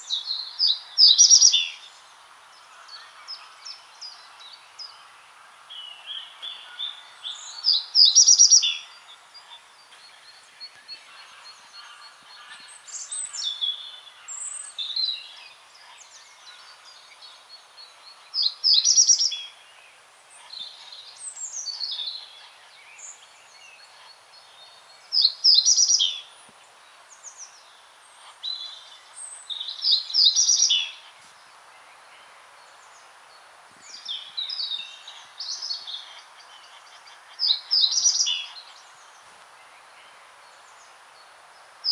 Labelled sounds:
Common Reed Bunting (Emberiza schoeniclus)
- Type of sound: song